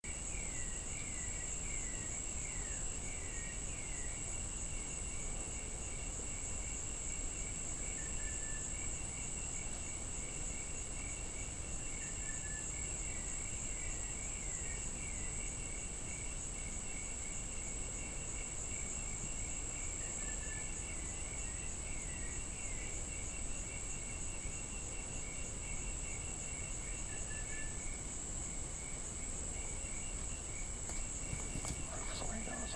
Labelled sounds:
Rufous-winged Illadopsis (Illadopsis rufescens)
- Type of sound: alarm call, call
- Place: Ankasa NP Ghana, Ghana
- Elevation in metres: 40
- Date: 2022-03-29 09:30
- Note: Very skulking, and two call types here, the usual piping call and a "chew chew" alarm